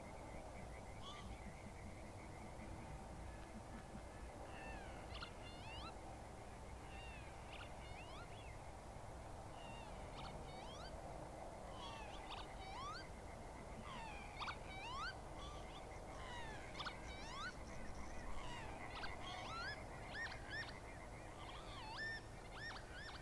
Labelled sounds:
Northern Lapwing (Vanellus vanellus)